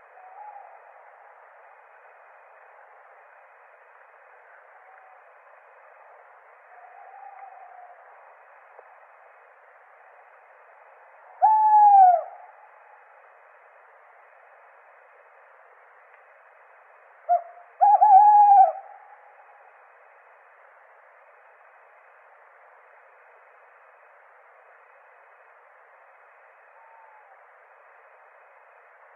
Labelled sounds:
Tawny Owl (Strix aluco)
- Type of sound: call